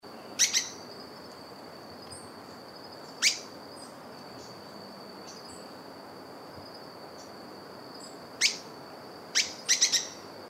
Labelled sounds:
White-throated Spadebill (Platyrinchus mystaceus)
- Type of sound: call
- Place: Córrego Bebedouro, Patrocínio, Minas Gerais state, Brazil
- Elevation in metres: 1000
- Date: 2021-06-03 17:30